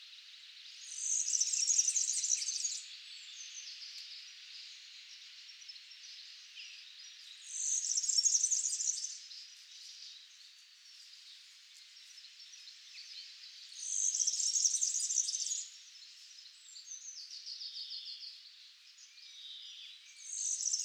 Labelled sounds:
European Serin (Serinus serinus)
- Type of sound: song
- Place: Nyköping, Nyköping, Södermanlands län, Sweden
- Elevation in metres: 10
- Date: 2017-05-21 10:56
- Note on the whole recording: The favorite habitat seems to be a landform like this, a ridge with high pines and with mixed deciduous, almost like a man made park